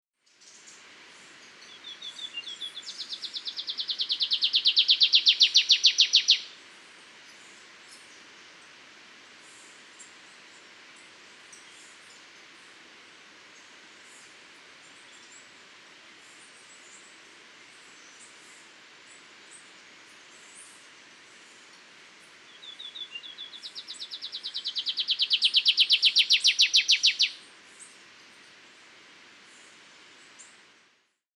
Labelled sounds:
Buff-rumped Warbler (Myiothlypis fulvicauda)
- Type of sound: song
- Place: Tapantí NP, Cartago, Costa Rica
- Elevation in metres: 1250
- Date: 2010-03-17 07:10